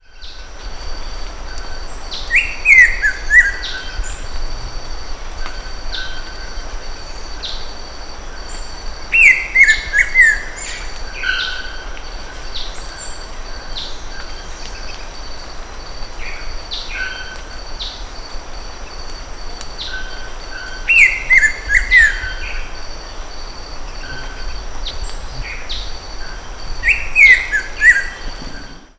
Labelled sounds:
Black-throated Grosbeak (Saltator fuliginosus)
- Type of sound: song
- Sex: male
- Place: Intervales State Park, Guapiara, São Paulo State, Brazil
- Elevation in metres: 800
- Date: 2002-12-20 09:00
- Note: bird singing in the forest